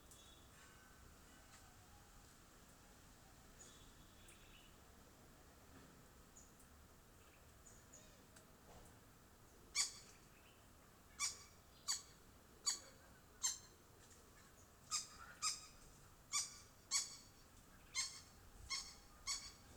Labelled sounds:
Green Wood Hoopoe (Phoeniculus purpureus)